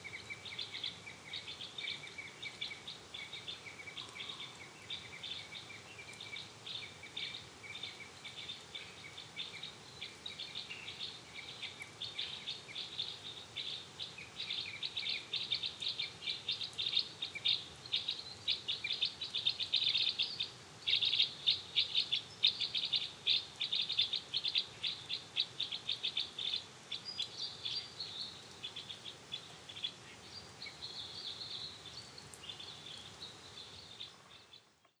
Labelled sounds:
Red Crossbill (Loxia curvirostra)
- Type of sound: excitement call, flight call
- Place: Vindeln, Vindeln Municipality, Västerbottens län, Sweden
- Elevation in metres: 170
- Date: 2022-01-23 11:00